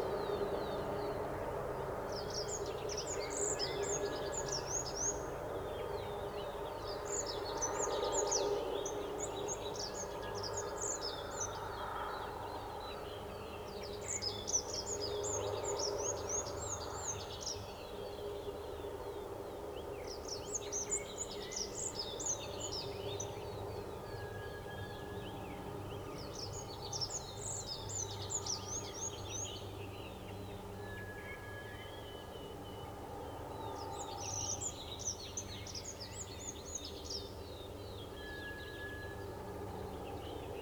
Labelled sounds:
Olive-backed Pipit (Anthus hodgsoni)
- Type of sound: song